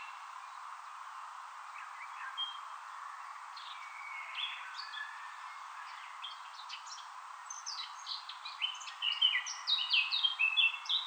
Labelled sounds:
Eurasian Blackcap (Sylvia atricapilla)
- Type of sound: song